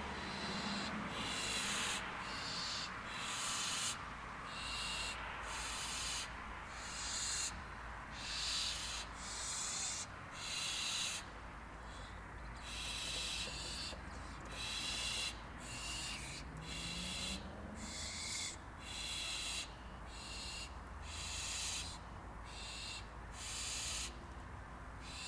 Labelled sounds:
Western Barn Owl (Tyto alba)